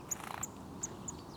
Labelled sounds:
Marsh Tit (Poecile palustris)
- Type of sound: call
- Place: Gambaiseuil, Yvelines, Île-de-France, France
- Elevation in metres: 150
- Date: 2018-02-18 08:00